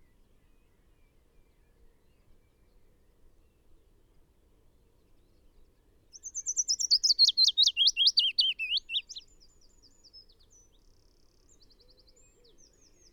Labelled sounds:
Willow Warbler (Phylloscopus trochilus)
- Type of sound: song